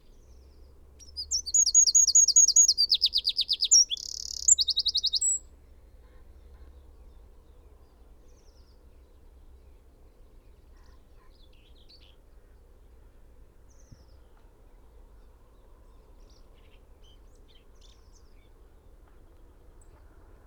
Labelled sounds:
Eurasian Wren (Troglodytes troglodytes)
- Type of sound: song